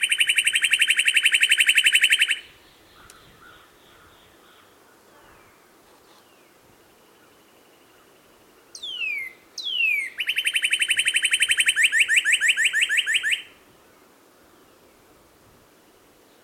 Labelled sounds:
Northern Cardinal (Cardinalis cardinalis)
- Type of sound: song